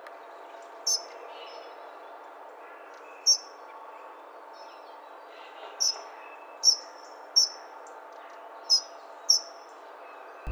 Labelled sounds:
Dunnock (Prunella modularis)
- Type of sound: call
- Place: Marais de Mousterlin, France
- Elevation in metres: 10
- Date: 2023-12-15 09:30